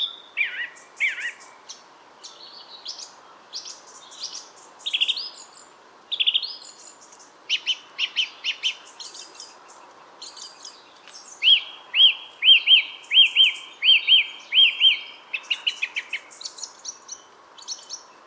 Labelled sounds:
Song Thrush (Turdus philomelos)
- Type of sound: song